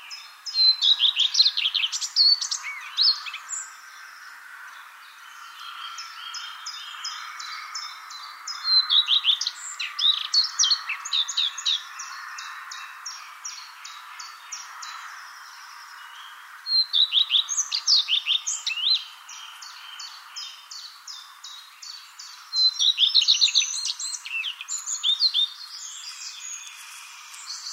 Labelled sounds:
Common Redstart (Phoenicurus phoenicurus)
- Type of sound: song